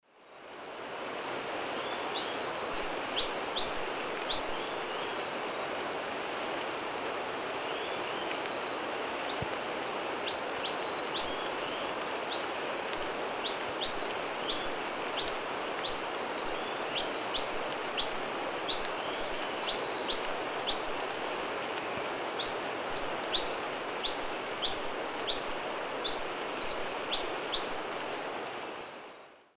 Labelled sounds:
Yellow-throated Bush Tanager (Chlorospingus flavigularis)
- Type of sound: dawn song
- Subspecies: flavigularis
- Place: Zamora-Chinchipe: Río Bombuscaro, Ecuador
- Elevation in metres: 1000